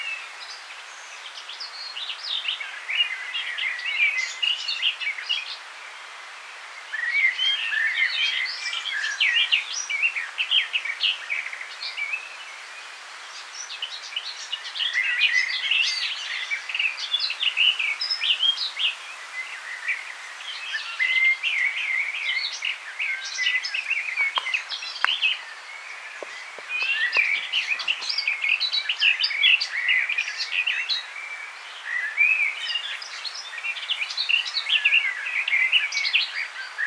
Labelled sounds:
Garden Warbler (Sylvia borin)
- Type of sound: song
- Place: Gedser, Danmarksgade, Denmark
- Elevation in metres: 8
- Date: 2016-06-26 04:04
- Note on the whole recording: Found this Sylvia (which I strongly feel it is) singing in my garden as I was about to leave for a migration count. While passing it I thought ‘Garden Warbler’ (Sylvia borin, and the first gut feeling is often correct), however a second though lead me to Blackcap (Sylvia atricapilla). Garden warbler because it is a deep song and no high pitched notes. My doubts for calling it a Garden warbler is due to its fast speed and more variable than I am used to – hence my suspicion if it could be a Blackcap imitating Garden warbler! Will upload a few tracks of the same individual. The ID is not 100% but open for discussion Thanks for helping, Louis